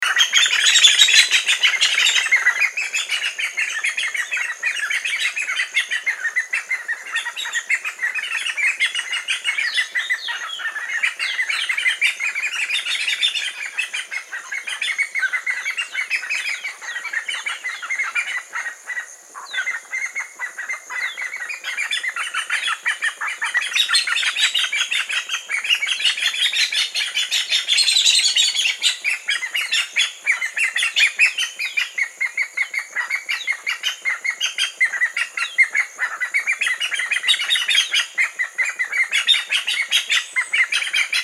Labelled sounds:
Woodford's Rail (Hypotaenidia woodfordi)
- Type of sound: song
- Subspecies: immaculatus
- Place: Isabel Island - 500m sw of Tiratonga village, Solomon Islands
- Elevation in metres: 480
- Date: 2015-09-25 17:42